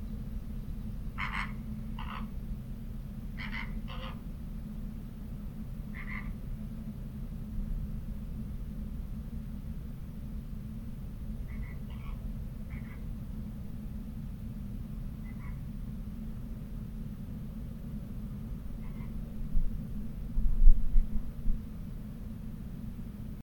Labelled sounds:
Greater Flamingo (Phoenicopterus roseus)
- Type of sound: nocturnal flight call